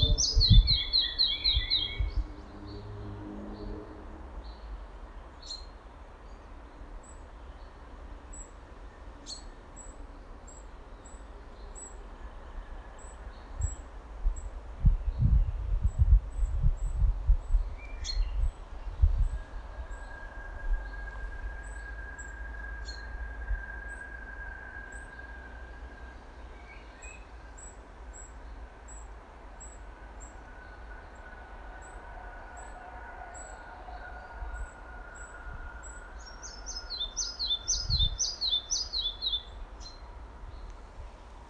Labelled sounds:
Red-breasted Flycatcher (Ficedula parva)